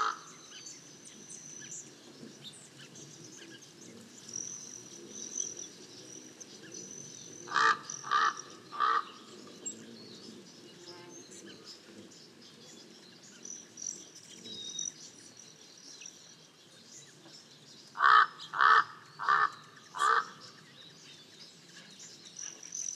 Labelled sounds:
Northern Raven (Corvus corax)
- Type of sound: call